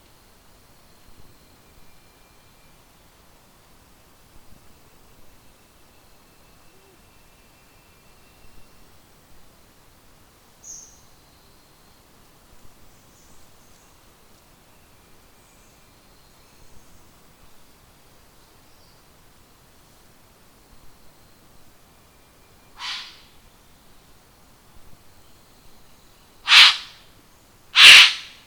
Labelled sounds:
Western Parotia (Parotia sefilata)
- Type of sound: song